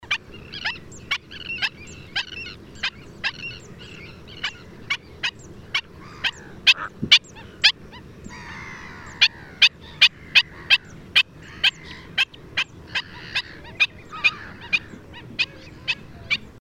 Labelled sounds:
Black-winged Stilt (Himantopus himantopus)
- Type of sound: call
- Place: Delta de l'Ebre, El Montsià, Catalonia, Spain
- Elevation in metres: 0
- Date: 2014-07-19 19:22